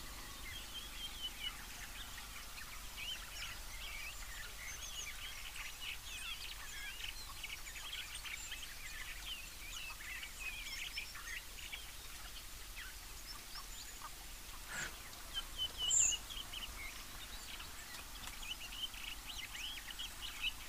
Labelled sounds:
Redwing (Turdus iliacus)